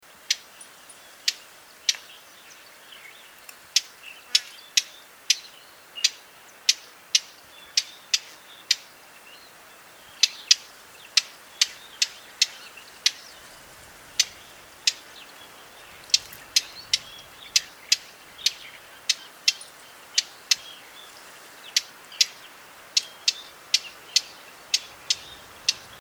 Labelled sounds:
Eastern Olivaceous Warbler (Iduna pallida)
- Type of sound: call
- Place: Afar plains, Afar, Ethiopia
- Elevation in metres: 900
- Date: 2015-12-09